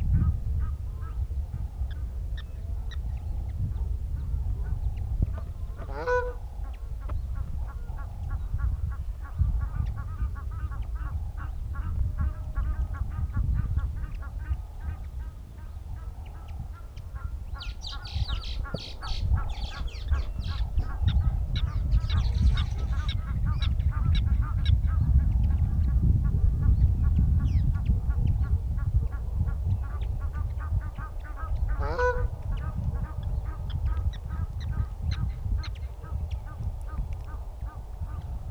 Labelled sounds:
South African Shelduck (Tadorna cana)
- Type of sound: call